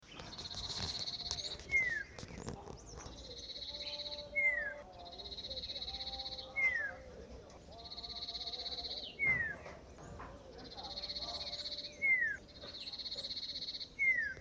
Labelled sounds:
Common Iora (Aegithina tiphia)
- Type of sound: alarm call
- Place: Bardez (near Tivim), North Goa, Goa, India
- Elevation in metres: 10
- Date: 2016-06-19 10:20